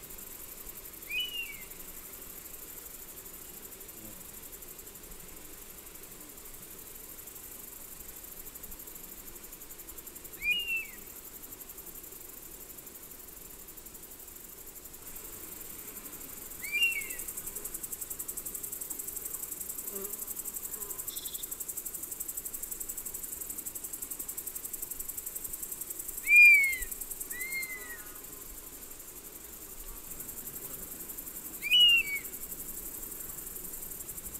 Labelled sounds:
European Honey Buzzard (Pernis apivorus)
- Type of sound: flight call